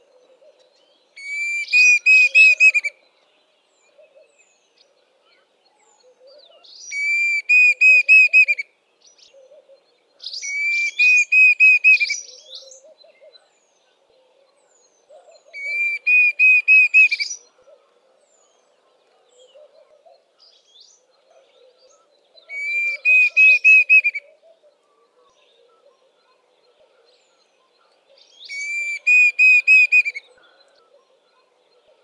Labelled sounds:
Diederik Cuckoo (Chrysococcyx caprius)
- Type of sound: song
- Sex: male
- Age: adult
- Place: 12 Willeton Road (near Grahamstown), Western District, Eastern Cape, South Africa
- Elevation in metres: 600
- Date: 2021-11-10 05:30
- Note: Male seen singing from the top of a tall tree as the sun was rising this morning in late spring